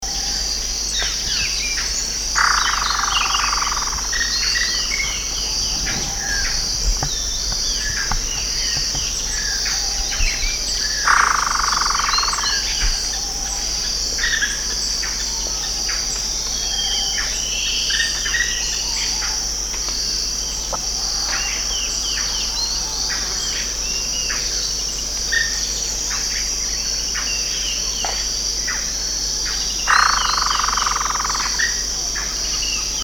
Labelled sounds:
Great Antshrike (Taraba major)
- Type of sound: call
- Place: Manuripi, Departamento de Pando, Bolivia
- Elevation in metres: 260
- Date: 2019-08-23 08:37